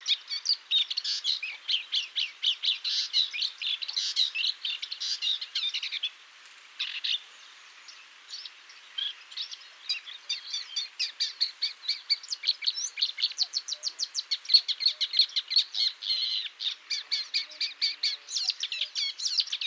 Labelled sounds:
Paddyfield Warbler (Acrocephalus agricola)
- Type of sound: song
- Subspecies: agricola
- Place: Buerjin, Altay Prefecture, Xinjiang, China
- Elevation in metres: 480
- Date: 2003-06-17 09:30
- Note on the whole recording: Phragmites reeds. Normalised, 12dB HP 800Hz